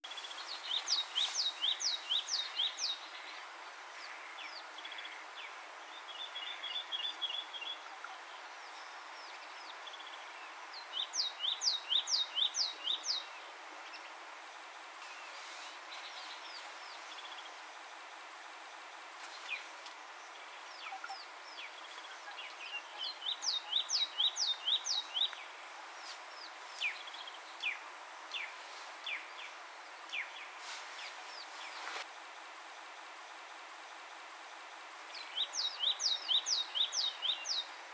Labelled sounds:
Golden-breasted Bunting (Emberiza flaviventris)
- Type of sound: song
- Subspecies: kalaharica
- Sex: male
- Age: adult
- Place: Near Mara Ngenche Camp, Mara River, Narok County, Kenya
- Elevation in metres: 1500
- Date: 2019-12-03 08:23
- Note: Bird singing from low bush in savannah near river. Not sure which species calls at 0:06. Recording extracted from video. Amplified, sound below 300 kHz removed, and high pass filter applied to reduce river and camera noise using Audacity